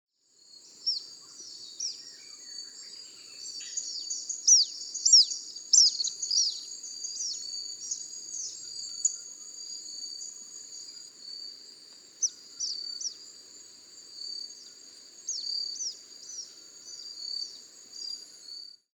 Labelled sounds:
Silver-rumped Spinetail (Rhaphidura leucopygialis)
- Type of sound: flight call
- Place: River trail. Taman Negara, Pahang, Malaysia
- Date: 2014-05-31 18:00
- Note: Single calls and trills when chasing